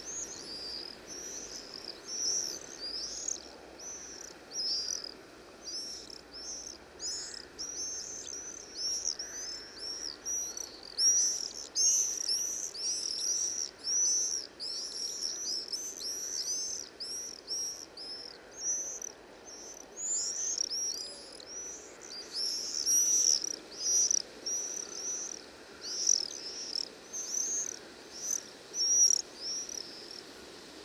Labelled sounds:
Common Swift (Apus apus)
- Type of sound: flight call
- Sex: female, male
- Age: adult
- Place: Bréhal, Manche, Normandie, France
- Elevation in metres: 0
- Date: 2023-07-21 20:38